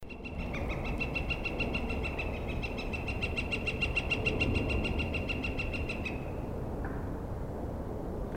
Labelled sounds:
Northern Flicker (Colaptes auratus)
- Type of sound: song
- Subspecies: cafer
- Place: Missoula, Missoula County, Montana, United States
- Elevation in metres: 950
- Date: 2016-03-04 12:24